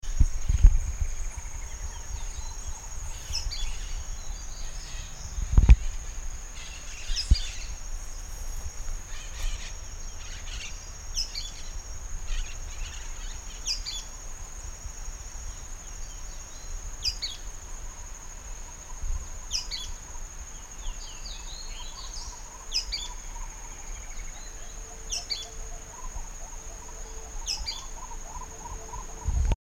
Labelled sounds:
Sooty-fronted Spinetail (Synallaxis frontalis)
- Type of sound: call
- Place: Iporá, State of Goiás, Brazil
- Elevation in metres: 600
- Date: 2015-03-03 07:42